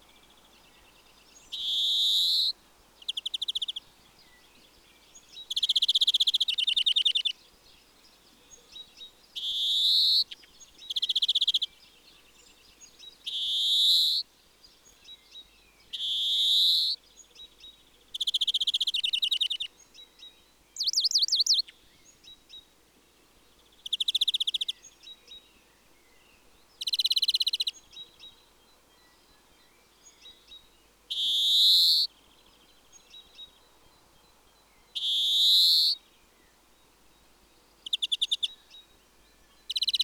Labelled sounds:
European Greenfinch (Chloris chloris)
- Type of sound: song